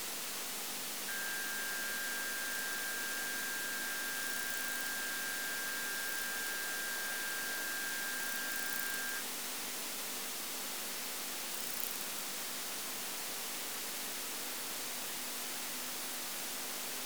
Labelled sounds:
Italian Ornate Bush-cricket (Metaplastes pulchripennis)
- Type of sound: calling song